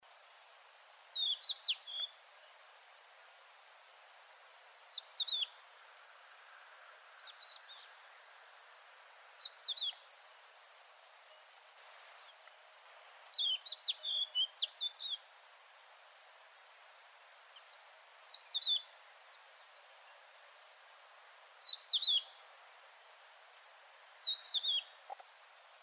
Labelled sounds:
Crested Lark (Galerida cristata)
- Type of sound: song
- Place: Barragem dos Minutos, Montemor-o-Novo, Évora, Portugal
- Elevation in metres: 240
- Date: 2015-10-06 19:00